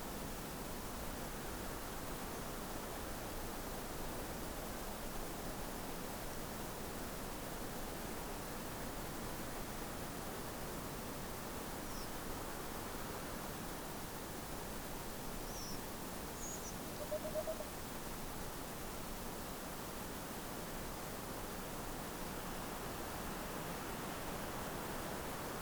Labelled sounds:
Boreal Owl (Aegolius funereus)